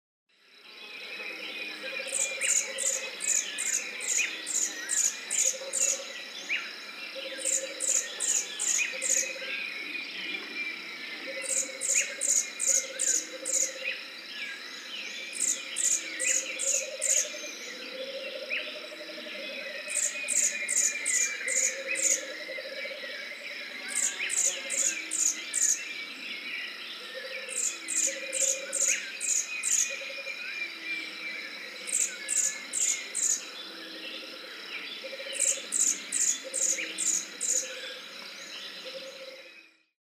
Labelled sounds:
Sapphire-spangled Emerald (Chionomesa lactea)
- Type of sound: song
- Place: Parque Natural Augusto Rushi, São José dos Campos, SP, Brazil
- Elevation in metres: 750
- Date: 2014-12-31 06:00